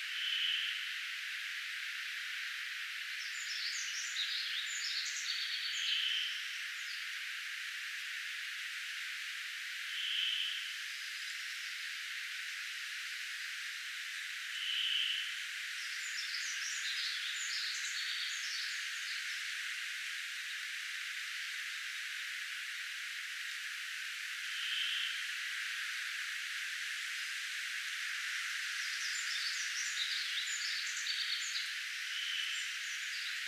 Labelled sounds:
Olive-backed Pipit (Anthus hodgsoni)
- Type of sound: song